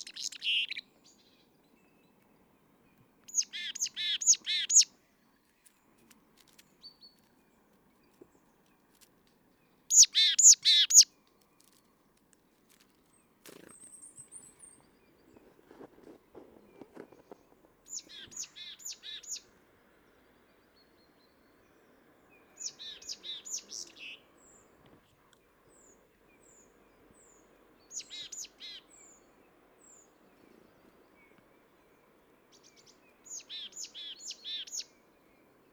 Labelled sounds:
Willow Tit (Poecile montanus)
- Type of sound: song